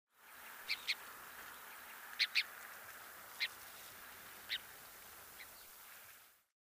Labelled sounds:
Black Rosy Finch (Leucosticte atrata)
- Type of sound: flight call
- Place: Beartooth Pass area, Carbon County, Montana, United States
- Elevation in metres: 3100
- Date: 2015-06-03 11:00